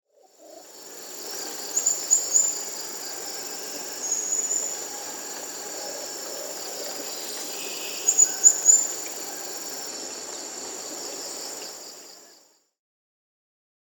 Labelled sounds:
Great Hanging Parrot (Loriculus stigmatus)
- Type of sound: call
- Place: Kulisusu Utara, Kabupaten Buton Utara, Sulawesi Tenggara, Indonesia
- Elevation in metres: 40
- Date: 2016-07-14 08:30